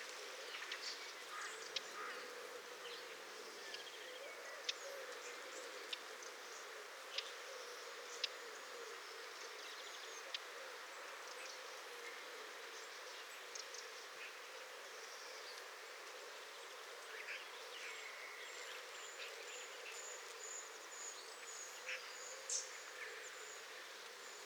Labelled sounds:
Marsh Warbler (Acrocephalus palustris)